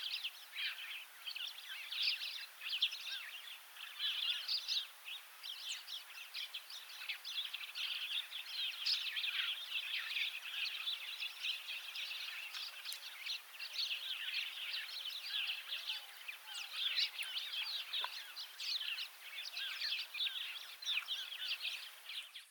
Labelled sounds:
Cut-throat Finch (Amadina fasciata)
- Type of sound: call